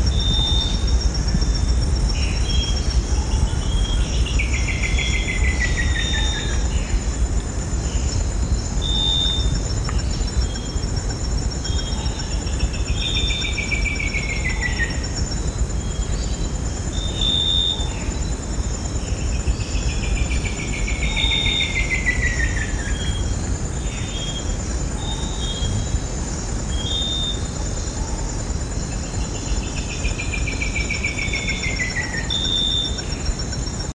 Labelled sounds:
Elegant Woodcreeper (Xiphorhynchus elegans)
- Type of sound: song